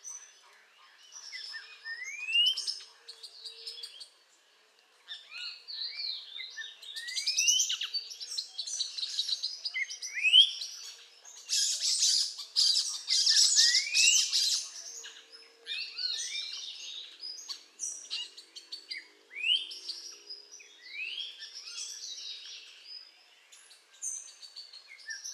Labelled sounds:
Cinnamon-bellied Saltator (Saltator grandis)